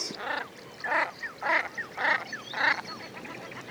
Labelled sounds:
Common Shelduck (Tadorna tadorna)
- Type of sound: call
- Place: Arrondissement des Sables-d'Olonne (near La Barre-de-Monts), Vendée, Pays de la Loire, Lim02, Le Marais Neuf, France
- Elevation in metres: 0
- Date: 2021-04-18 20:34